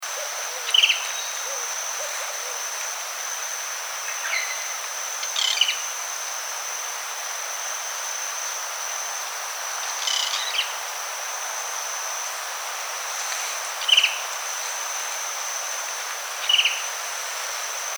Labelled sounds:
Boat-billed Flycatcher (Megarynchus pitangua)
- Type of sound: call
- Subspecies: mexicanus
- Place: La Concordia, Chiapas, Mexico
- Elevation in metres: 700
- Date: 2015-03-12 17:11
- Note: [Thanks to Andrew Spencer for identification]